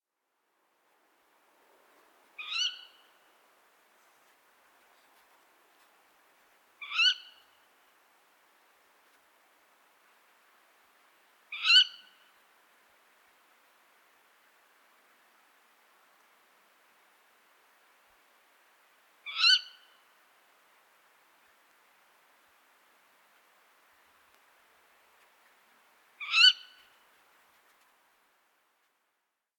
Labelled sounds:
Tawny Owl (Strix aluco)
- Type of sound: call
- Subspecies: aluco
- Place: Zürichberg, Zürich, Switzerland
- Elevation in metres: 550
- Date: 2010-02-22 21:48